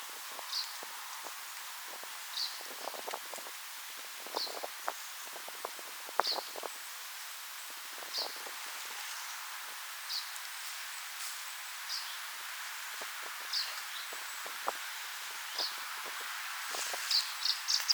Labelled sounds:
Common Chaffinch (Fringilla coelebs)
- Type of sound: begging call
- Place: Frankfurt am Main, Darmstadt, Hessen, Germany
- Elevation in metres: 160
- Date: 2015-07-25 07:00